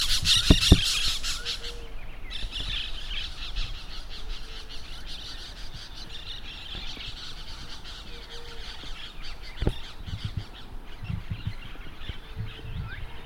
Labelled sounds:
Grey-cheeked Parakeet (Brotogeris pyrrhoptera)
- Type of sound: flight call
- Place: Reserva Jorupe, tralls north of Urraca Lodge, Macara, Loja, Ecuador
- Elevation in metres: 700
- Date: 2020-02-09 09:53